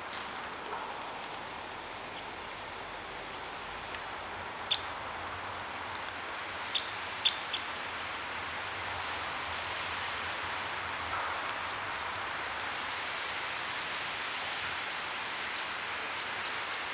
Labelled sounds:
Red Crossbill (Loxia curvirostra)